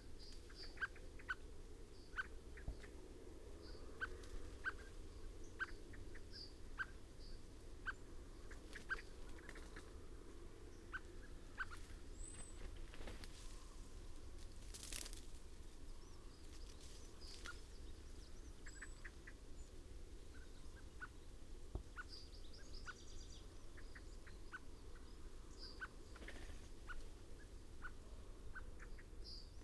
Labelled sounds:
Common Blackbird (Turdus merula)
- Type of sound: call